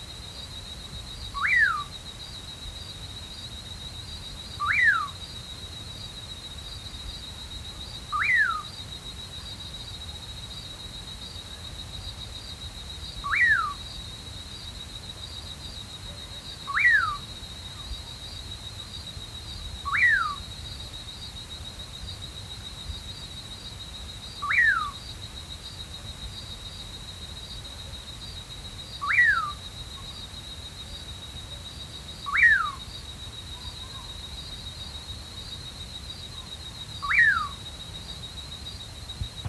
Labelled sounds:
Pauraque (Nyctidromus albicollis)
- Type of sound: song